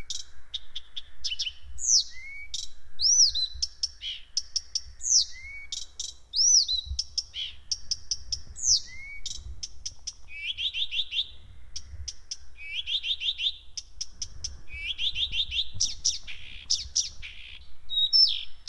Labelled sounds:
Blyth's Reed Warbler (Acrocephalus dumetorum)